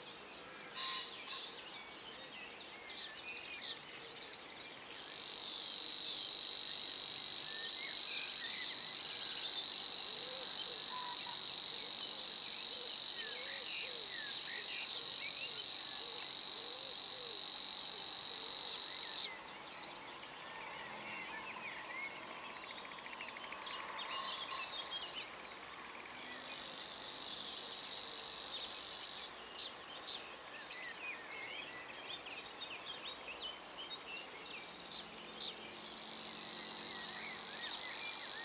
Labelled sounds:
Savi's Warbler (Locustella luscinioides)